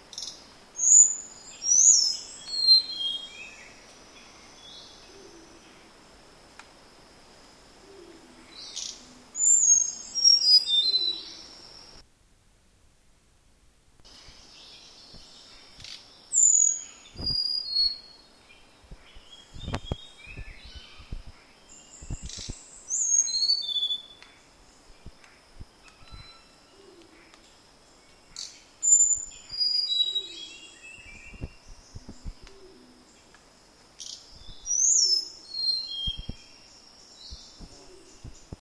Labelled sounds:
White-throated Jungle Flycatcher (Vauriella albigularis)
- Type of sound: song